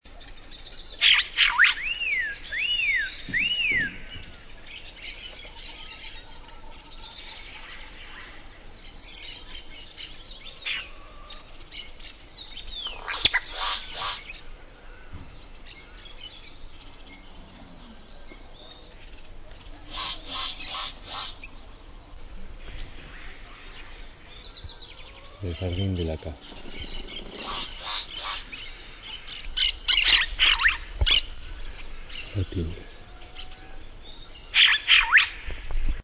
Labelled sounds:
Yellow-rumped Cacique (Cacicus cela)
- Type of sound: call, song
- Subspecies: cela
- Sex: male
- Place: Yacuma, Beni Department, Bolivia
- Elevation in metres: 190
- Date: 1998-10-04 14:00
- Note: Calls and songs of one cacique, perched in palms near the main building